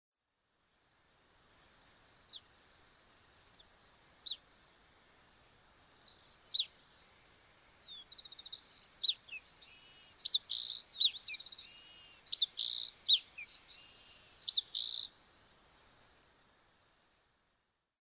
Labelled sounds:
Hellmayr's Pipit (Anthus hellmayri)
- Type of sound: song
- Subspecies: brasilianus
- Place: Reserva Otamendi, Campana, Buenos Aires, Argentina
- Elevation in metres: 20